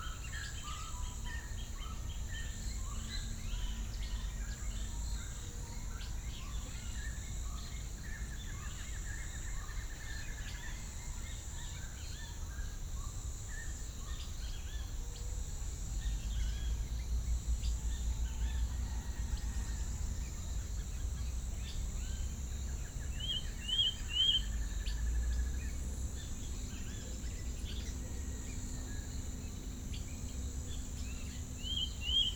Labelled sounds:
Scrub Greenlet (Hylophilus flavipes)
- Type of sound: song